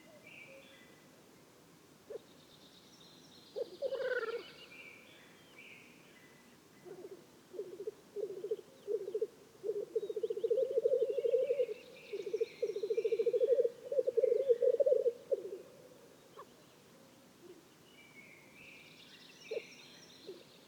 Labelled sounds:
Black Grouse (Lyrurus tetrix)
- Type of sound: display
- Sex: male
- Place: Kuusamo, Koillismaa, Northern Ostrobothnia, Finland
- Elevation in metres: 280
- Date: 2008-06-05 02:04